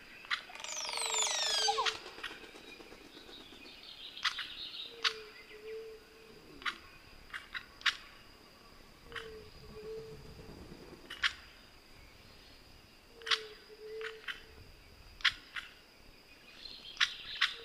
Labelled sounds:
Crested Oropendola (Psarocolius decumanus)